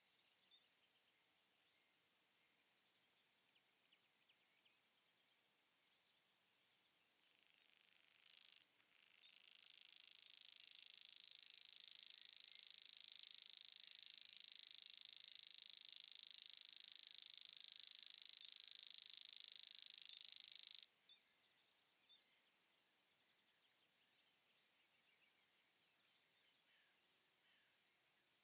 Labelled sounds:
Common Grasshopper Warbler (Locustella naevia)
- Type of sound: song